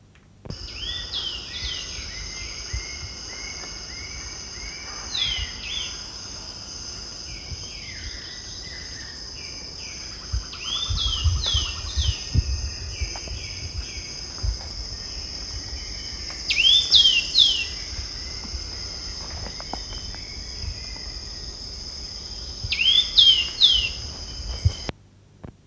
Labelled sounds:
White-winged Shrike-Tanager (Lanio versicolor)
- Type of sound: song
- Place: Cocha Cashu Biological Station, Manu National Park, Peru
- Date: 2001-08-27
- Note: Response to playback. Bird approached on playback. first 3 songs before pbk, last 3 after pbk; . Habitat: Evergreen lowland forest, Flood plain forest. Ref: CC4B48